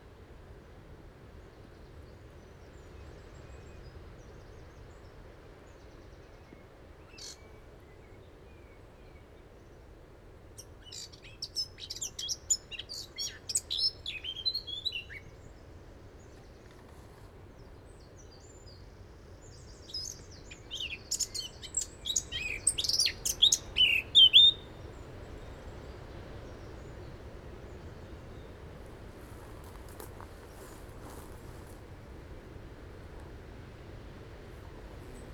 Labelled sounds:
Eurasian Blackcap (Sylvia atricapilla)
- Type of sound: song